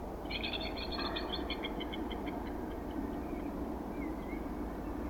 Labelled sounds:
Grey Partridge (Perdix perdix)
- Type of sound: alarm call
- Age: adult
- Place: Jarrow, County Durham, Great Britain, United Kingdom
- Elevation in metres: 30
- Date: 2020-04-29 03:14